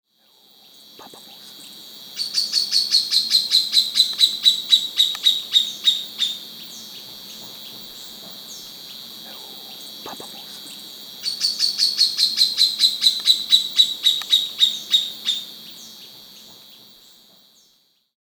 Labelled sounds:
Plain-winged Woodcreeper (Dendrocincla turdina)
- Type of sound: canto
- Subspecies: turdina
- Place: RPPN Serra Bonita, Brazil
- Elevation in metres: 900
- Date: 2018-02-28 11:05